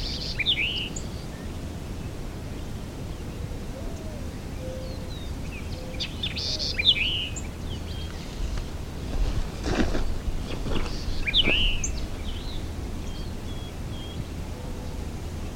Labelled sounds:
White-eyed Vireo (Vireo griseus)
- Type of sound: song